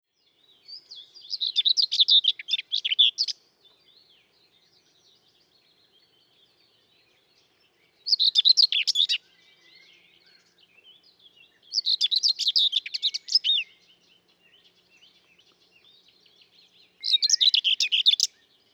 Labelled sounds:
Common Whitethroat (Curruca communis)
- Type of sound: song
- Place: Kråks skjutfält, Karlsborg, Västergötland, Sweden
- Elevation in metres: 100
- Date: 2018-05-19 13:37